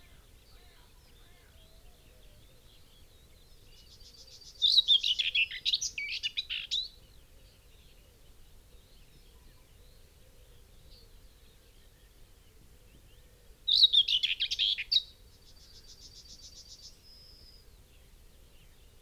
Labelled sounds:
Common Whitethroat (Curruca communis)